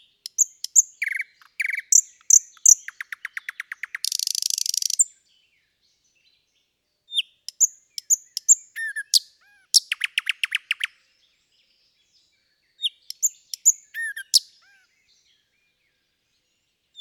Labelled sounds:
Thrush Nightingale (Luscinia luscinia)
- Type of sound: song